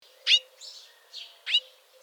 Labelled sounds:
Hooded Oriole (Icterus cucullatus)
- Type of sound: call
- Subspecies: nelsoni
- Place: Portal, Cochise Co., Arizona, United States
- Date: 2009-05-23 07:10